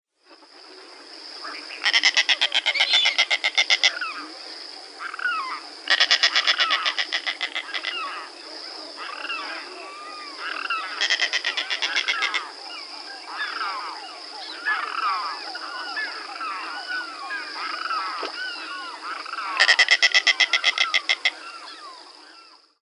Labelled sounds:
Snail Kite (Rostrhamus sociabilis)
- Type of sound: call
- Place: Saladillo, Buenos Aires, Argentina